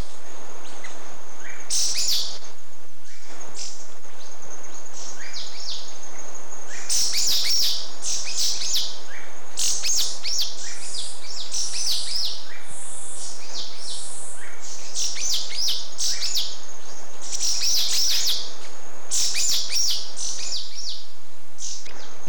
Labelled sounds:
Yellow-green Grosbeak (Caryothraustes canadensis)